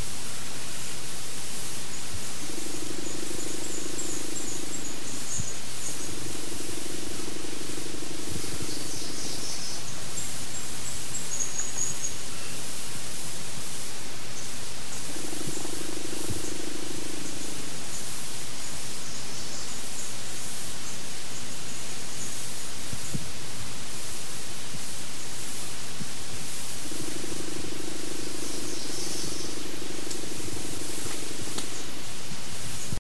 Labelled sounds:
Scarlet-banded Barbet (Capito wallacei)
- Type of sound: song